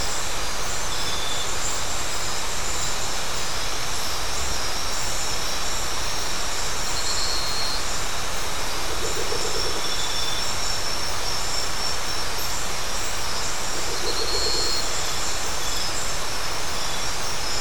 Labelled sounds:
Band-bellied Owl (Pulsatrix melanota)
- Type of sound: song